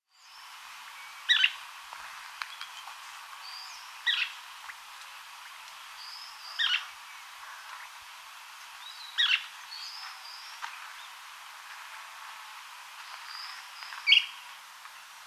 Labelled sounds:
Short-crested Flycatcher (Myiarchus ferox)
- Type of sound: call
- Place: Morro de Calzada, San Martín, Peru
- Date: 2008-01-01 09:30
- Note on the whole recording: (Archiv. tape 524 side A track 100 seq. A)